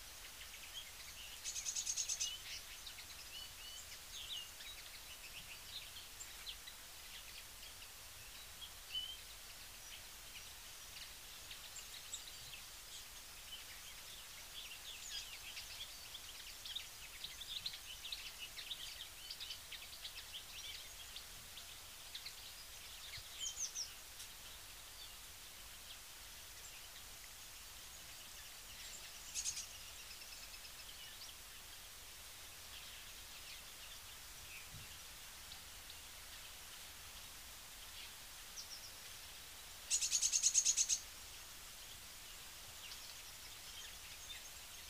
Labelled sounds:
Eurasian Blue Tit (Cyanistes caeruleus)